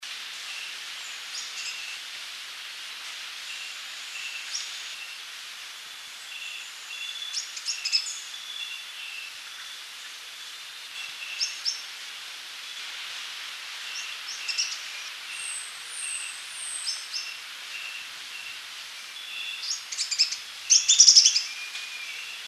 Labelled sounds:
Alagoas Tyrannulet (Phylloscartes ceciliae)
- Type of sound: call, song
- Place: Fazenda Recanto, Chã Preta, Alagoas, Brazil
- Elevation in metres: 480
- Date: 2004-03-20 6:40
- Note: DCB 470-2